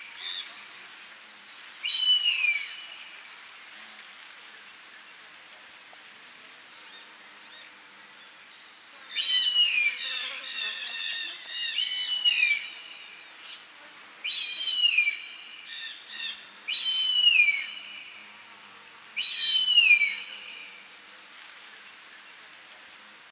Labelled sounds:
Harpy Eagle (Harpia harpyja)
- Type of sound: call